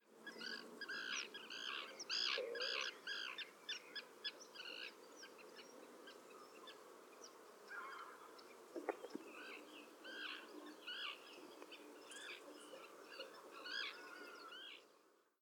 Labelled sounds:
Common Tern (Sterna hirundo)
- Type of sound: begging call, call
- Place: Werkendam, Werkendam, Noord-Brabant, Netherlands
- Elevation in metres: 0
- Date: 2017-07-21 10:00